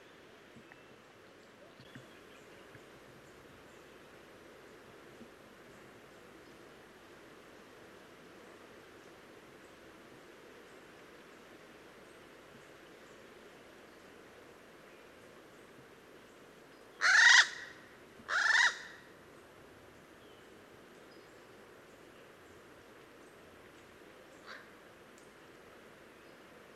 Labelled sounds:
White-necked Crow (Corvus leucognaphalus)
- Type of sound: call